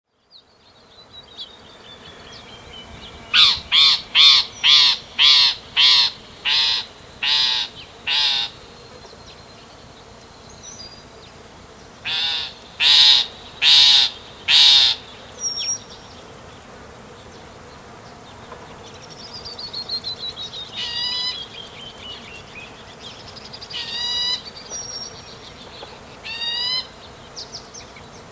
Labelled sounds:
Loggerhead Shrike (Lanius ludovicianus)
- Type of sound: call
- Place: Barker Dam, Joshua Tree NP, California, United States
- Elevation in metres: 1280
- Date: 2010-06-27 9:00